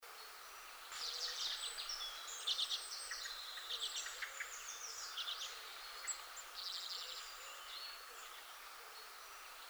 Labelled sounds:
Lesser Redpoll (Acanthis cabaret)
- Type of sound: flight call
- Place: Northaw, Herts, United Kingdom
- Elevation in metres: 120
- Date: 2013-04-07 06:25